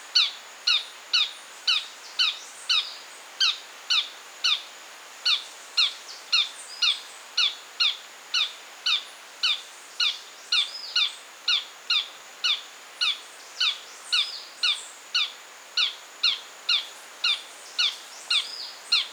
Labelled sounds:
Saffron-crested Tyrant-Manakin (Neopelma chrysocephalum)
- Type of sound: call
- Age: adult
- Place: Powakka, Oost, Para, Suriname
- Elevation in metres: 20
- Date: 2023-04-06 08:24